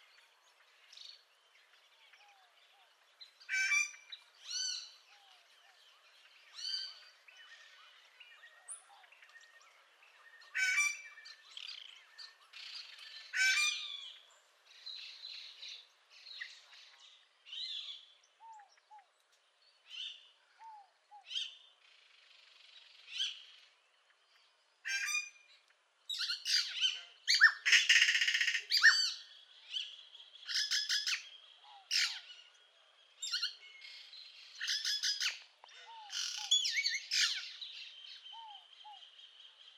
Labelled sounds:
Mexican Cacique (Cassiculus melanicterus)